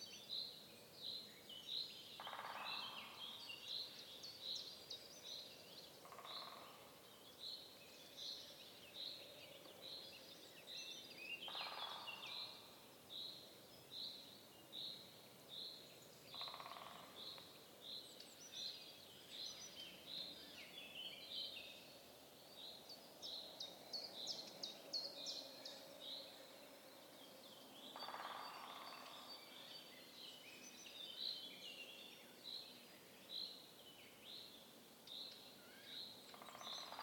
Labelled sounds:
Great Spotted Woodpecker (Dendrocopos major)
- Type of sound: drumming